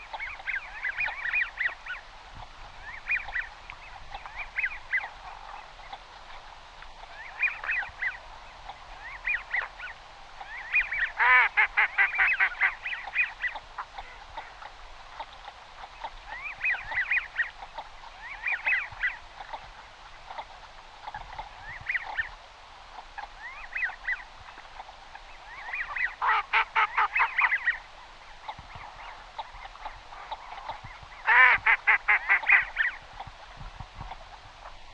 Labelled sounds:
Northern Shoveler (Spatula clypeata)
- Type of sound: call